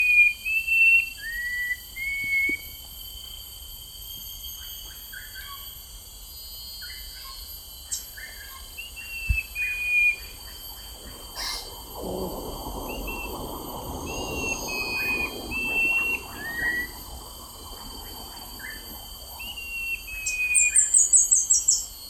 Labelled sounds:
Sooty-capped Babbler (Malacopteron affine)
- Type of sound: song
- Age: adult
- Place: Lenggor, Mersing District (near Kahang), Johor, Malaysia
- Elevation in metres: 60
- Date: 2022-05-15 09:37